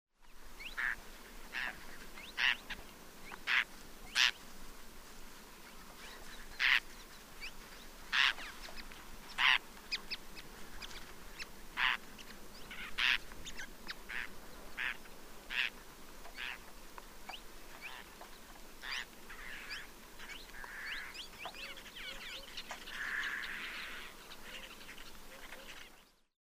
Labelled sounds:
Eurasian Hoopoe (Upupa epops)
- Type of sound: call
- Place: Sogety Valley, Kazakhstan
- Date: 2023-05-19 16:00